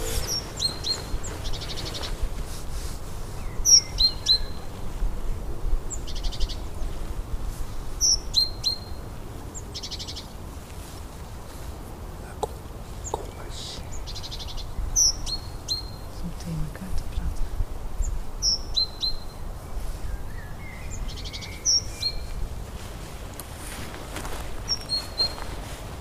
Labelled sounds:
Great Tit (Parus major)
- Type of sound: call
- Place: Roosendaal, Roosendaal, Noord-Brabant, Netherlands
- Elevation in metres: 0
- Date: 2021-04-03 19:58